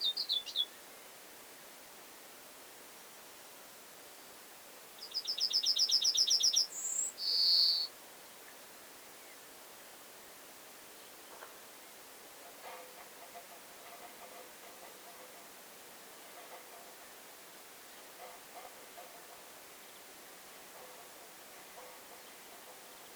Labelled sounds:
Common Whitethroat (Curruca communis)
- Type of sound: song